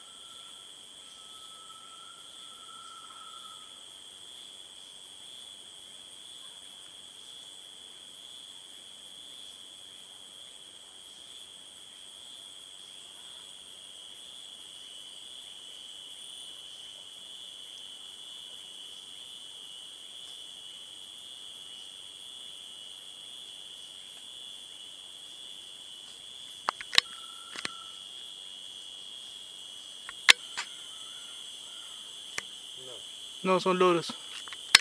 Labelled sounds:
Great Tinamou (Tinamus major)
- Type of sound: song